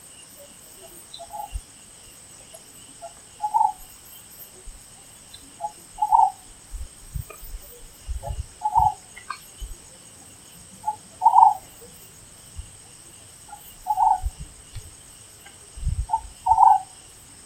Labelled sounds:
Oriental Scops Owl (Otus sunia)
- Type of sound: call
- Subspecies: sunia
- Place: Sundarbans, South 24 Parganas, West Bengal, India
- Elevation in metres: 0
- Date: 2019-08-09 19:55